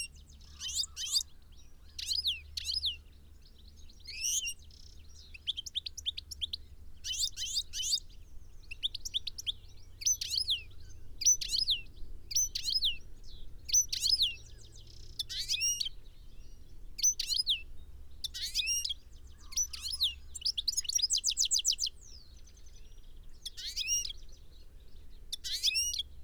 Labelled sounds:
European Goldfinch (Carduelis carduelis)